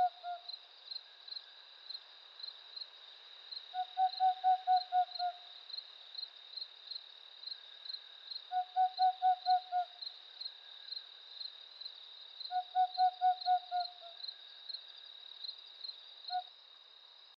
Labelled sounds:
Whiskered Screech Owl (Megascops trichopsis)
- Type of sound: song